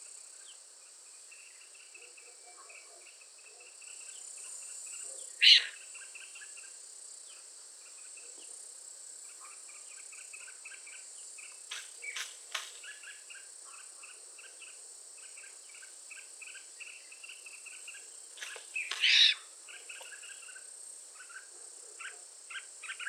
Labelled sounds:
Brown Fish Owl (Ketupa zeylonensis)
- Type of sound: Distraction display / agitation calls